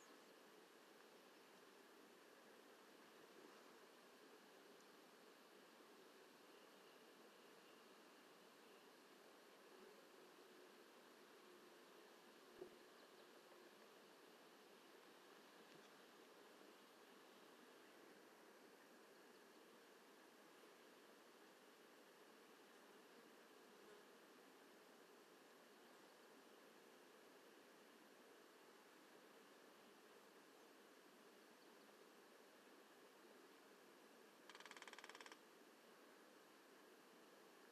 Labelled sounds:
Nuttall's Woodpecker (Dryobates nuttallii)